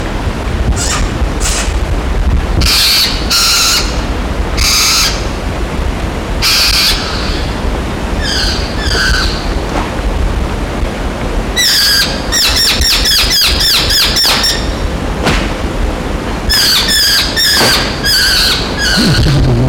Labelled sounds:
Pohnpei Lorikeet (Trichoglossus rubiginosus)
- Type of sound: call
- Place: The Village Eco-Lodge, Pohnpei, Federated States of Micronesia, Micronesia
- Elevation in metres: 30